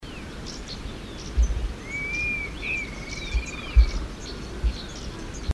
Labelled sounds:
Dusky-capped Flycatcher (Myiarchus tuberculifer)
- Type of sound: call
- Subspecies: atriceps
- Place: Loja: Celica mts.: w-slope between Celica and Guachanamá, Ecuador
- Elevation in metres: 2450
- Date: 1991-04-13 07:05